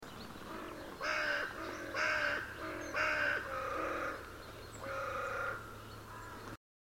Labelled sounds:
Carrion Crow (Corvus corone)
- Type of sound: call, flight call
- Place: Saint-Albin-de-Vaulserre, Isère, Auvergne-Rhône-Alpes, France
- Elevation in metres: 320
- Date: 2019-01-01 08:00